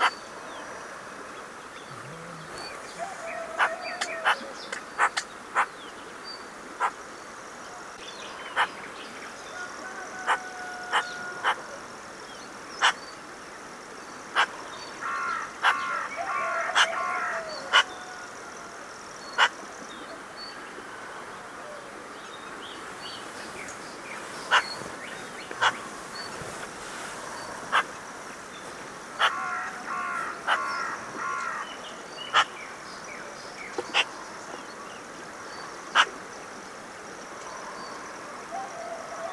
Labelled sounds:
Eurasian Magpie (Pica pica)
- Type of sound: call